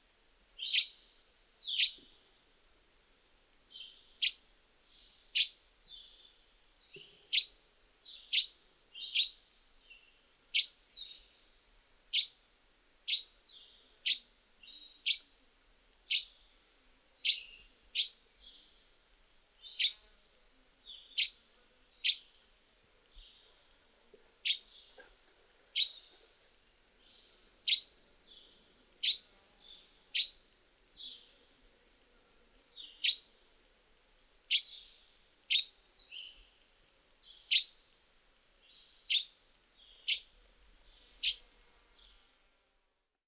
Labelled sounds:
Plain Leaf Warbler (Phylloscopus neglectus)
- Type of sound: call